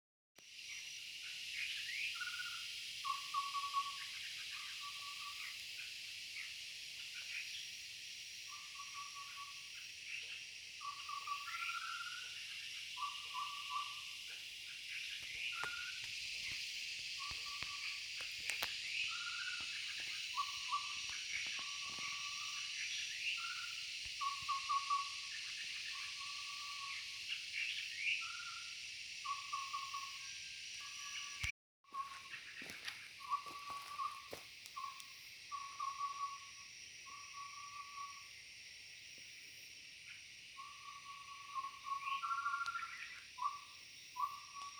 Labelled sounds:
Chestnut-rumped Babbler (Stachyris maculata)
- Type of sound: song
- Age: adult
- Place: Teluk Meranti, Kabupaten Pelalawan, Riau, Indonesia
- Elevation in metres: 30
- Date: 2020-11-14 10:30
- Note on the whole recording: At least 3 birds calling one after another. Mix flock with greater racket-tailed drongo, hook-billed bulbul